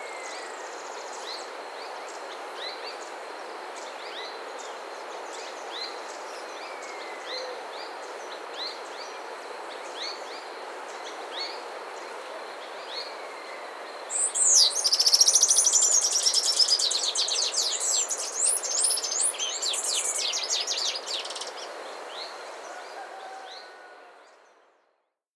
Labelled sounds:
Yellow-headed Brushfinch (Atlapetes flaviceps)
- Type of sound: song